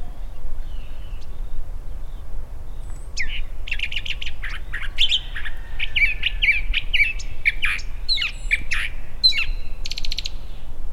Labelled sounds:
California Thrasher (Toxostoma redivivum)
- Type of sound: song